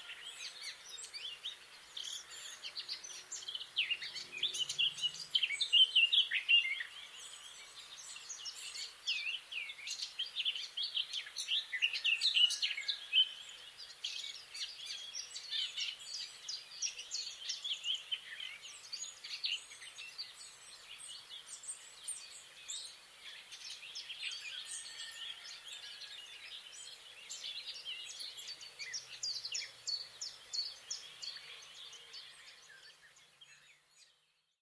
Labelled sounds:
Eurasian Blackcap (Sylvia atricapilla)
- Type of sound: song